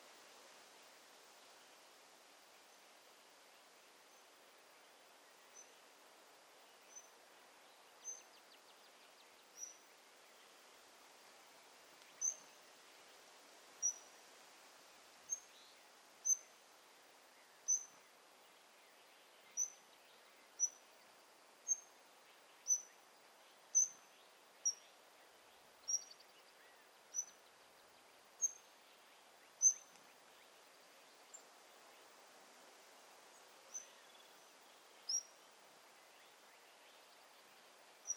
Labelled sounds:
Curve-billed Thrasher (Toxostoma curvirostre)
- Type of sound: call